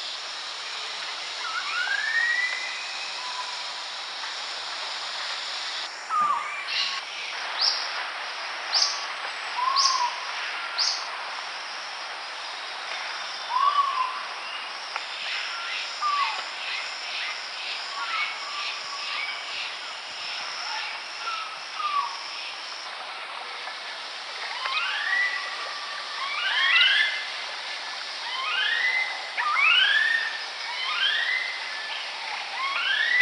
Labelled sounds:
Black-faced Cotinga (Conioptilon mcilhennyi)